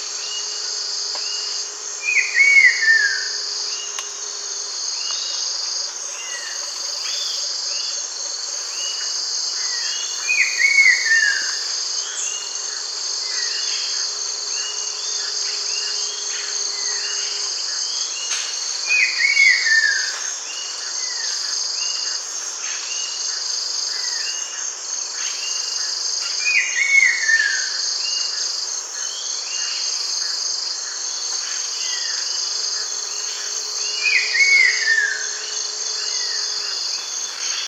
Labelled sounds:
Slate-colored Grosbeak (Saltator grossus)
- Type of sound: song